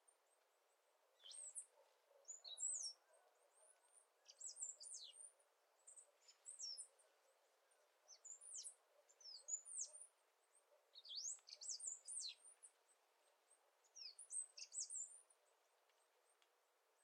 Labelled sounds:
Grey-browed Brushfinch (Arremon assimilis)
- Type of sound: song
- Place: Calacali (near Quito), Metropolitan District of Quito, Pichincha, Ecuador
- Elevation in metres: 2700
- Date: 2016-01-26 09:30